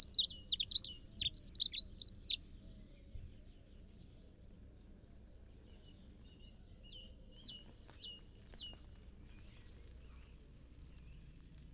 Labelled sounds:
Dunnock (Prunella modularis)
- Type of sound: song
- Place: Ryedale District (near Helperthorpe), North Yorkshire, England, United Kingdom
- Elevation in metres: 80
- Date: 2018-02-23 05:52